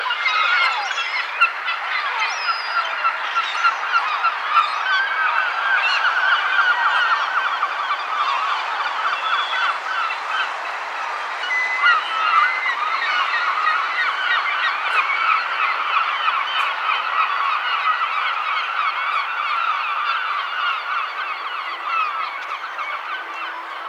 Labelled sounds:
European Herring Gull (Larus argentatus)
- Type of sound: begging call, song
- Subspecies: argenteus
- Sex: female, male
- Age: juvenile
- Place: Howth Port (near Dublin), Fingal, County Dublin, Ireland
- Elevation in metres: 0
- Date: 2017-01-24 09:00
- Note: song/call series of a larger group of adult birds, in background high-pitched calls of young birds (Y2)